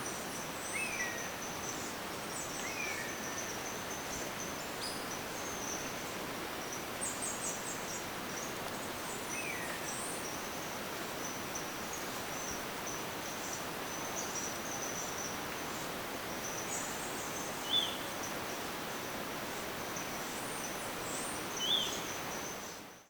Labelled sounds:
Barred Hawk (Morphnarchus princeps)
- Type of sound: song